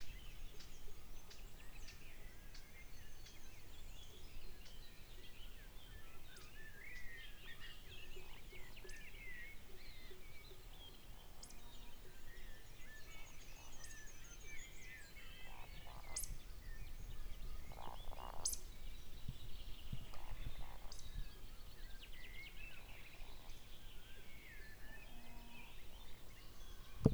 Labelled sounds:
Eurasian Woodcock (Scolopax rusticola)
- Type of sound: flight call, song
- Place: Mata do Estado, Portugal
- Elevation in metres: 300
- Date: 2023-05-09 21:13